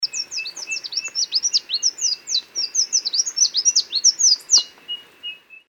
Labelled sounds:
Yellow-crowned Whitestart (Myioborus flavivertex)
- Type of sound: song
- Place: San Lorenzo Ridge, Santa Marta Mts, Magdalena, Colombia
- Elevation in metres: 2590
- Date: 2012-04-15 08:56
- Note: Edge of high altitude montane forest. Not seen. Identified by comparison with XC101798